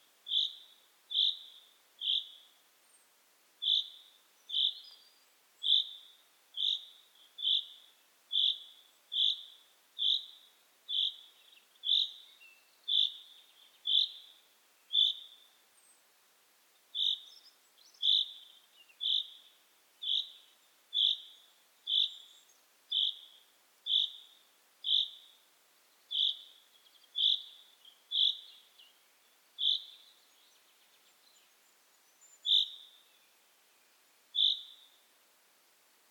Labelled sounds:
Common Chaffinch (Fringilla coelebs)
- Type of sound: call